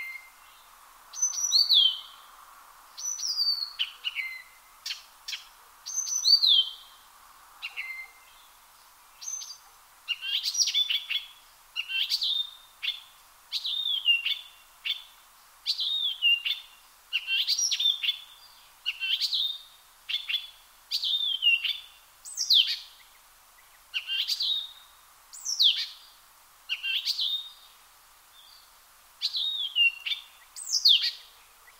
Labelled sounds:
Blyth's Reed Warbler (Acrocephalus dumetorum)